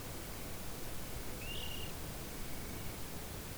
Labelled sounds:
Water Rail (Rallus aquaticus)
- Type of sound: nocturnal flight call
- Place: Solsonès (near Solsona), Lleida, Catalunya, Spain
- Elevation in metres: 700
- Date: 2020-09-21 02:30